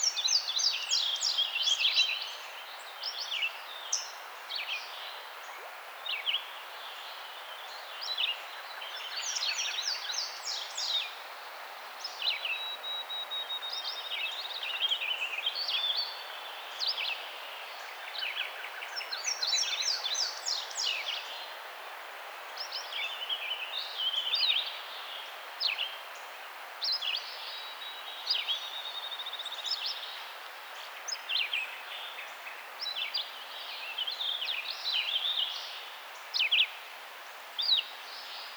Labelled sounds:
Red-eyed Vireo (Vireo olivaceus)
- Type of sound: song